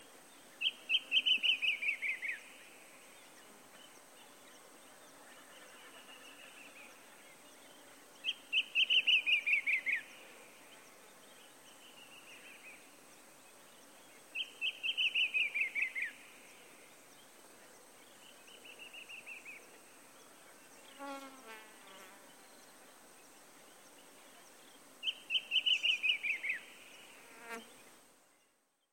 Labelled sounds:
Whistling Cisticola (Cisticola lateralis)
- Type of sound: song
- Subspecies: modestus
- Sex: male
- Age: adult
- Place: Lope NP, Ogooué-Ivindo, Gabon
- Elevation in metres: 170
- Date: 2024-02-15 10:00